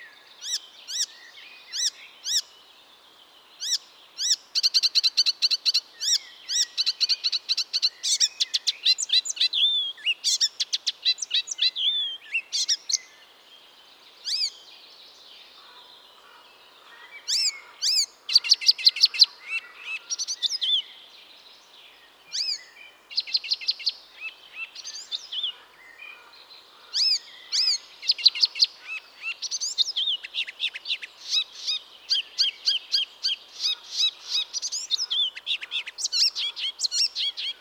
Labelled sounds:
Icterine Warbler (Hippolais icterina)
- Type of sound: song